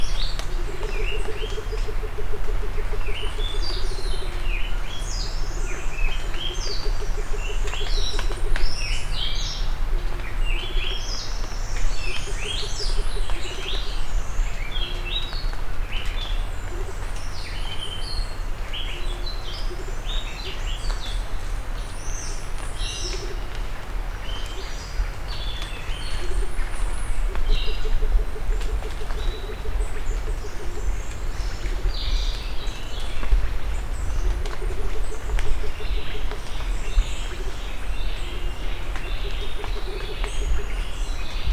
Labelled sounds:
Andean Motmot (Momotus aequatorialis)
- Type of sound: song
- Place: Napo: 'Cabañas San Isidro', 1-2 km SW Cosanga, Ecuador
- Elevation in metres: 2100
- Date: 2024-03-09 07:32